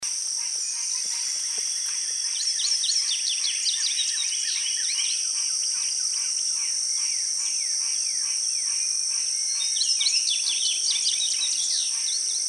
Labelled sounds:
Indigo Bunting (Passerina cyanea)
- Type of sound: song
- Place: Richfield River Silt area, East Baton Rouge Parish, LA, United States
- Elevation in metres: 30
- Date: 2012-05-27 7:50
- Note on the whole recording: Response to playback from the same male as in XC102200 moving between perches after second and again after third song. At edge of field about 5m up in Salix riparian growth